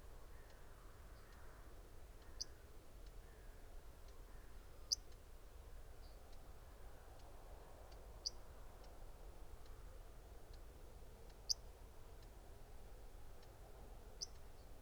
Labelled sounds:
Corn Bunting (Emberiza calandra)
- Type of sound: call